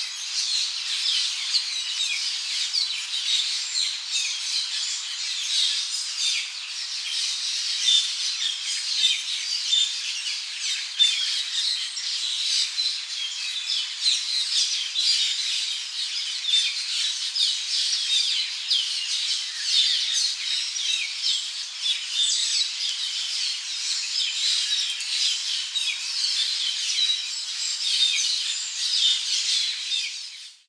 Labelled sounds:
Asian Glossy Starling (Aplonis panayensis)
- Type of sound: call